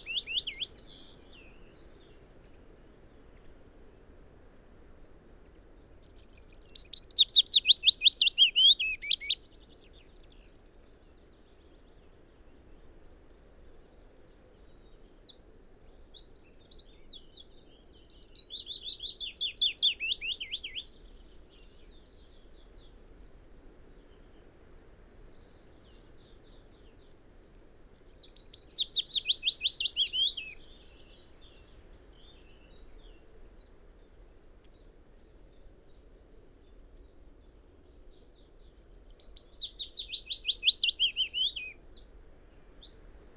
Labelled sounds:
Willow Warbler (Phylloscopus trochilus)
- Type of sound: song